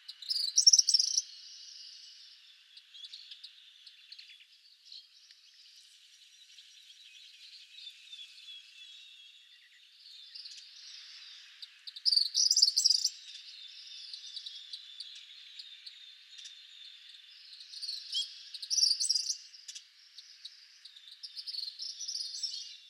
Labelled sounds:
Tropical Kingbird (Tyrannus melancholicus)
- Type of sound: dawn song